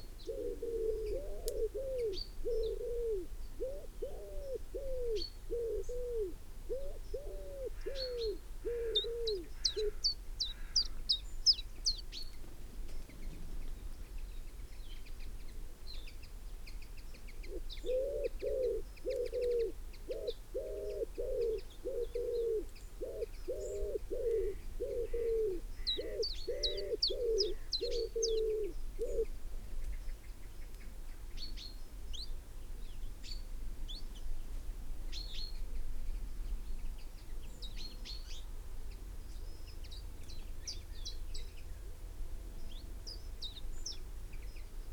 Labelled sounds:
Common Chiffchaff (Phylloscopus collybita)